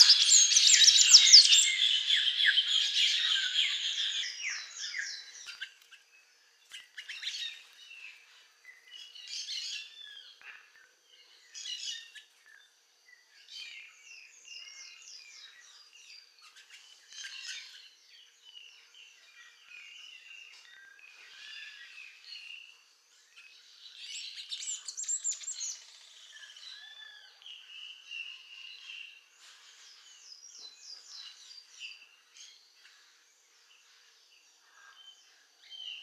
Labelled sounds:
Palm Tanager (Thraupis palmarum)